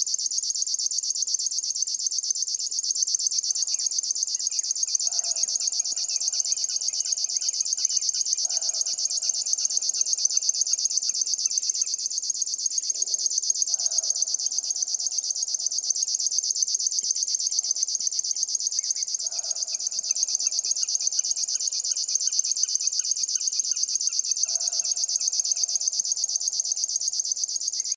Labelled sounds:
River Warbler (Locustella fluviatilis)
- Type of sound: song